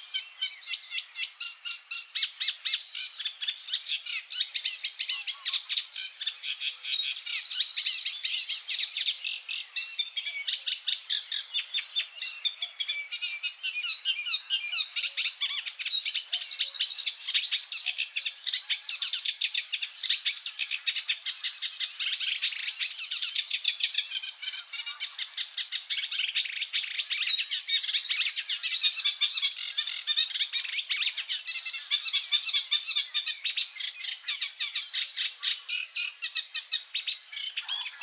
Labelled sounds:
Eurasian Reed Warbler (Acrocephalus scirpaceus)
- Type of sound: song